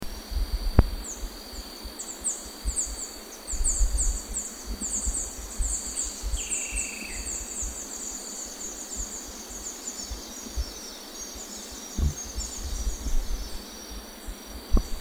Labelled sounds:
Burnished-buff Tanager (Stilpnia cayana)
- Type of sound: song
- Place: Taquara - Belmonte, Bahia, Brazil
- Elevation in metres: 220
- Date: 2012-10-22 07:00
- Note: FNJV 30036 - Casa da Floresta